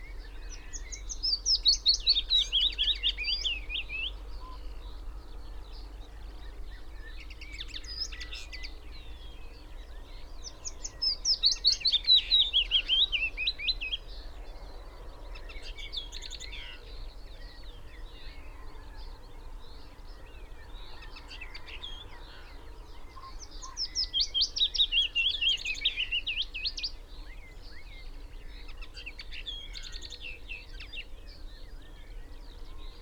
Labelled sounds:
Willow Warbler (Phylloscopus trochilus)
- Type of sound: song